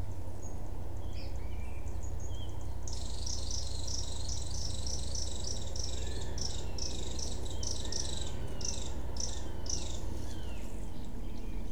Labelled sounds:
Thorn-tailed Rayadito (Aphrastura spinicauda)
- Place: Estancilla, Valdivia, Chile
- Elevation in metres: 10
- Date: 2024-01-23 13:00